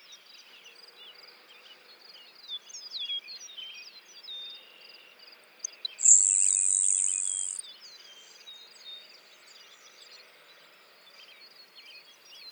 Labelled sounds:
Grasshopper Sparrow (Ammodramus savannarum)
- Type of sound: song